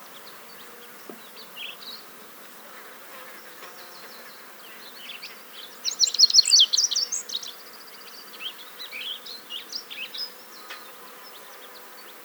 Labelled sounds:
Lazuli Bunting (Passerina amoena)
- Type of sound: song